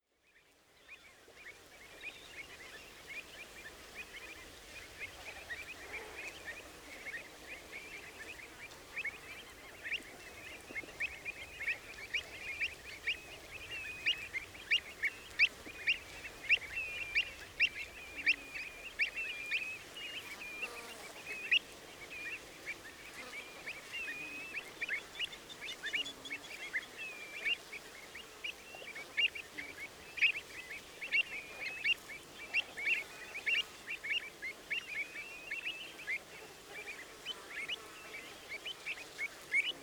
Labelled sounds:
Pied Avocet (Recurvirostra avosetta)
- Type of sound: call, flight call
- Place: Sint Jacobiparochie, Waadhoeke, Friesland, Netherlands
- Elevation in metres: 0
- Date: 2022-09-11 10:33